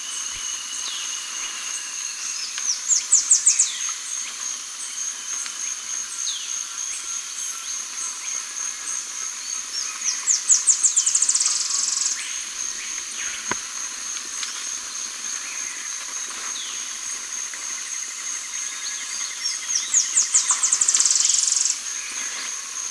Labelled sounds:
Chestnut-shouldered Antwren (Euchrepomis humeralis)
- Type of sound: song